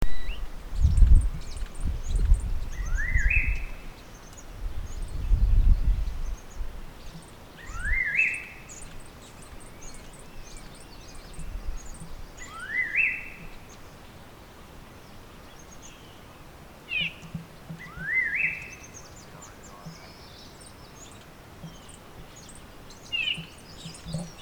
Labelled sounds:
Assam Laughingthrush (Trochalopteron chrysopterum)
- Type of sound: call
- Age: adult
- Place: Kanpetlet (near Nghka), Mindat, Chin State, Myanmar
- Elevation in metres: 2700
- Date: 2017-01-29 08:00